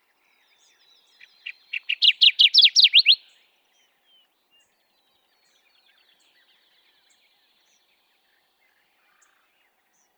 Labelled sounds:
Kirtland's Warbler (Setophaga kirtlandii)
- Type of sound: song